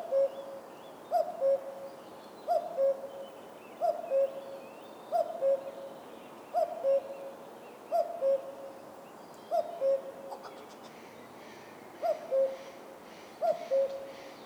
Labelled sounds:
Common Cuckoo (Cuculus canorus)
- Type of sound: song